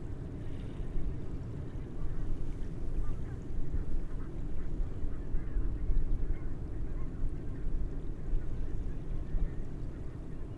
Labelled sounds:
Pink-footed Goose (Anser brachyrhynchus)